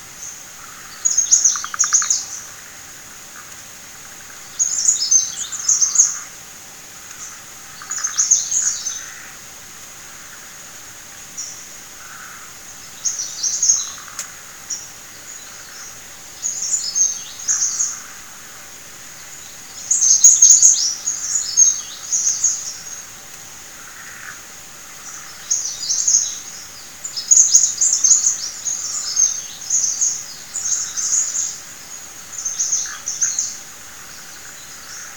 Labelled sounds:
Island Leaf Warbler (Phylloscopus poliocephalus)